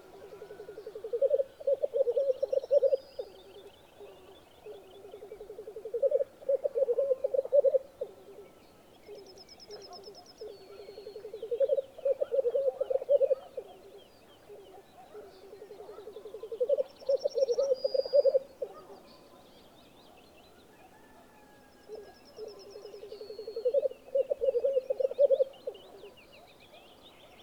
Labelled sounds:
Black Grouse (Lyrurus tetrix)
- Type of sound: song